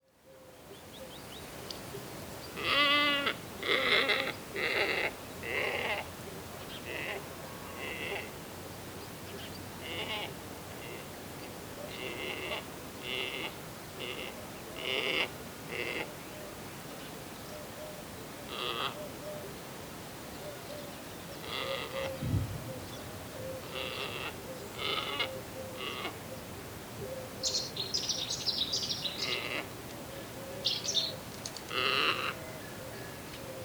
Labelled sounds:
Glossy Ibis (Plegadis falcinellus)
- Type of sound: flight call
- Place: Junqueira--Sapal da Moita, Castro Marim, Faro, Portugal
- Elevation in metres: 0
- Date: 2022-09-11 08:09